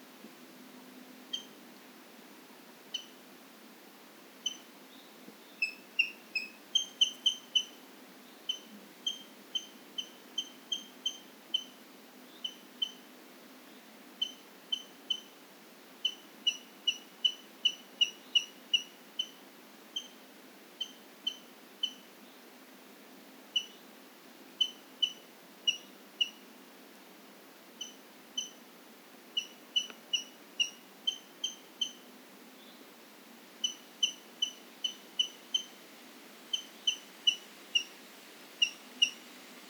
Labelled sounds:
Water Rail (Rallus aquaticus)
- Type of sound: call